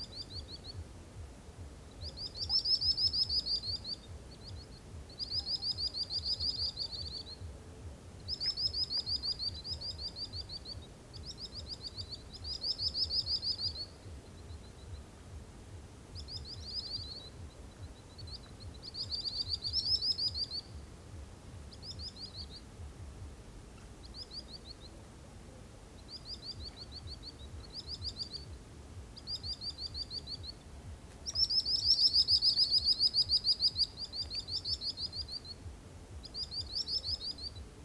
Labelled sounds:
Common Sandpiper (Actitis hypoleucos)
- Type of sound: call